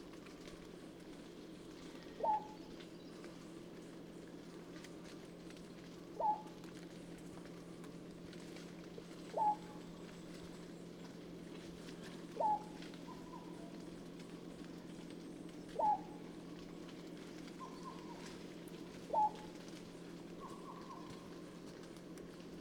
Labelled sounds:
Rufous-headed Ground Roller (Atelornis crossleyi)
- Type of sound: song